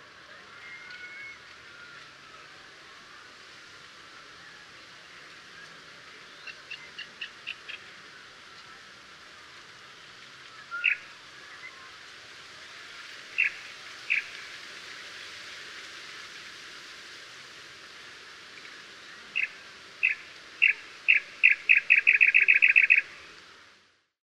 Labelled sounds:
Little Rush Warbler (Bradypterus baboecala)
- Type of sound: song